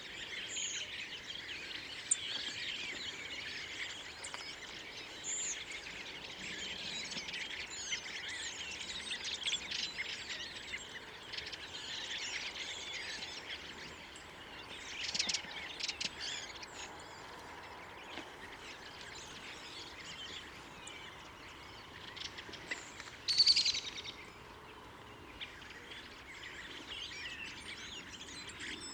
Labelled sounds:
Redwing (Turdus iliacus)